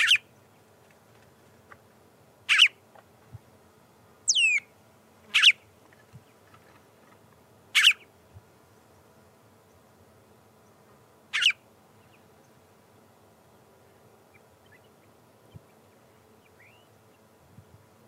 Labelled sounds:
Yellow-rumped Marshbird (Pseudoleistes guirahuro)
- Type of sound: call